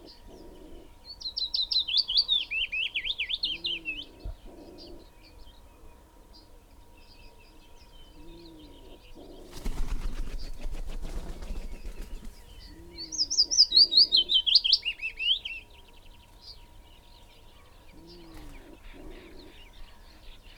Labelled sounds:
Willow Warbler (Phylloscopus trochilus)
- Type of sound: song